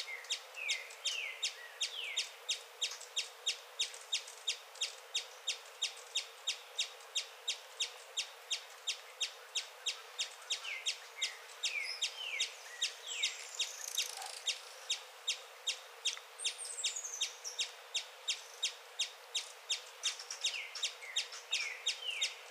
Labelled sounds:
Sombre Hummingbird (Eupetomena cirrochloris)
- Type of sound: call